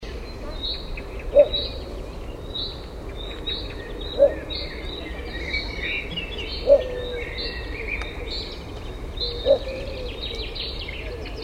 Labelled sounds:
Little Bittern (Ixobrychus minutus)
- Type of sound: song
- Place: Provaglio d'Iseo, Provincia di Brescia, Lombardia, Italy
- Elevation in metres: 190
- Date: 2016-04-16 18:56